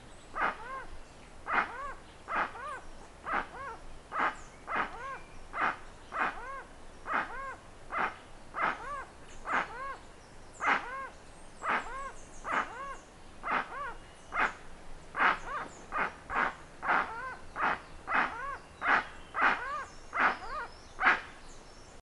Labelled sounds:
Dusky-legged Guan (Penelope obscura)
- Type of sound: song